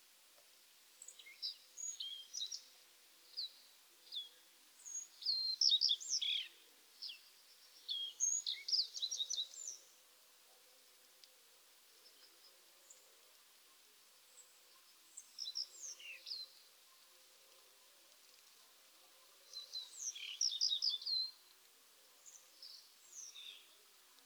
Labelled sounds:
Black-faced Bunting (Emberiza spodocephala)
- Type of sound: song